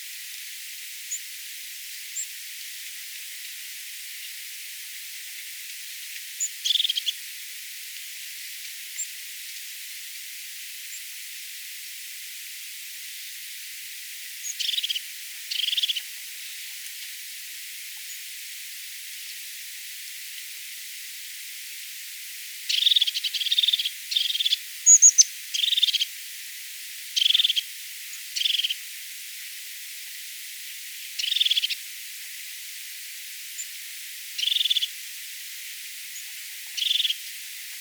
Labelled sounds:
European Crested Tit (Lophophanes cristatus)
- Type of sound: call
- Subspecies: weigoldi
- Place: Mexilhoeira Grande, Portimão, Faro, Portugal
- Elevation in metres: 130
- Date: 2019-06-29 08:30